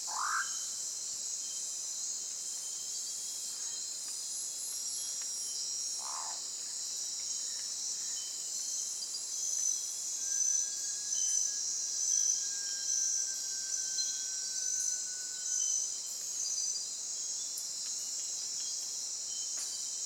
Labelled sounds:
Blackish Nightjar (Nyctipolus nigrescens)
- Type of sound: display